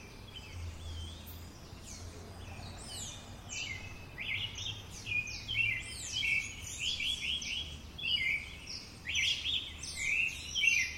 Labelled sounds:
Black-billed Thrush (Turdus ignobilis)
- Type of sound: dawn song